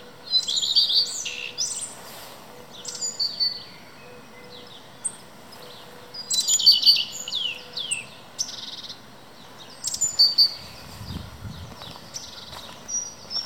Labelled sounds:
Common Redstart (Phoenicurus phoenicurus)
- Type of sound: song